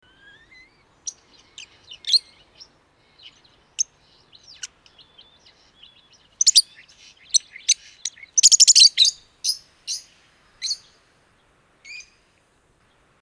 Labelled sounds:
Rosy-faced Lovebird (Agapornis roseicollis)
- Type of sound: call
- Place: Encanto Park, Phoenix, Maricopa Co., Arizona, United States
- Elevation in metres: 340
- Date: 2014-08-28 09:50
- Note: natural vocalization; calls from one of the pair in XC267027, flying out of the palm tree